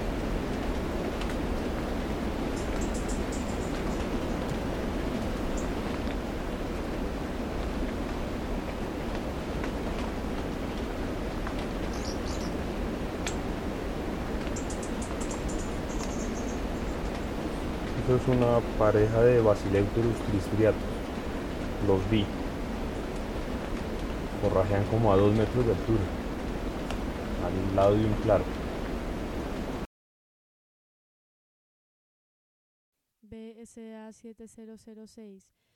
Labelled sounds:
Three-striped Warbler (Basileuterus tristriatus)